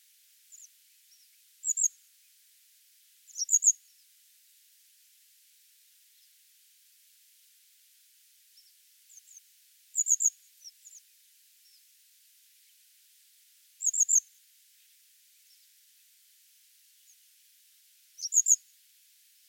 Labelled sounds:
Eastern Yellow Wagtail (Motacilla tschutschensis)